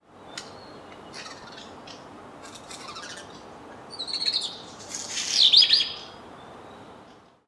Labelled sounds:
Black Redstart (Phoenicurus ochruros)
- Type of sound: call, song
- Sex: male
- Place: Montpellier, Hérault, Languedoc-Roussillon, France
- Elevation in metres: 50
- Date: 2020-04-16 07:00